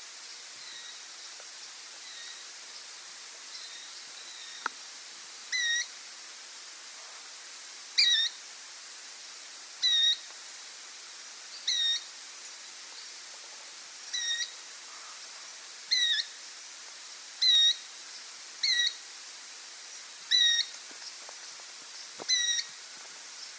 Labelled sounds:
White-lored Spinetail (Synallaxis albilora)
- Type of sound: call